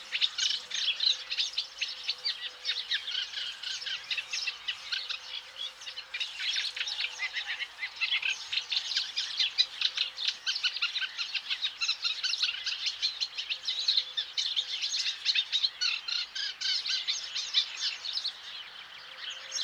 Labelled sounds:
Eurasian Reed Warbler (Acrocephalus scirpaceus)
- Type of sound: song
- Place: Rogliano, Haute-Corse, Corse, France
- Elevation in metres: 0
- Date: 2023-04-29 09:00